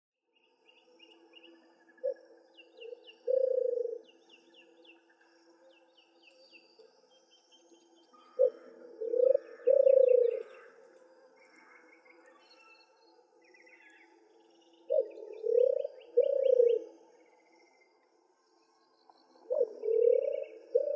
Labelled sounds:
White-crowned Pigeon (Patagioenas leucocephala)
- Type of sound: song
- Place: Sugarloaf Key, Monroe County, Florida, United States
- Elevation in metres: 0
- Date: 2013-06-13 07:41